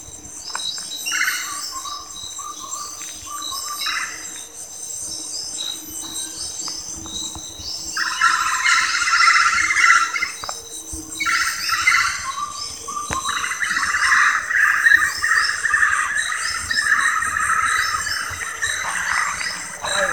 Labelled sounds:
Great Slaty Woodpecker (Mulleripicus pulverulentus)
- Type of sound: call
- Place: Johor, Panti Forest Reserve, Bunker Trail, Malaysia
- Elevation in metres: 30
- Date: 2017-07-22 07:18
- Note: Group of 3-4 seen vocalising on their own with Chestnut-rumped babbler in background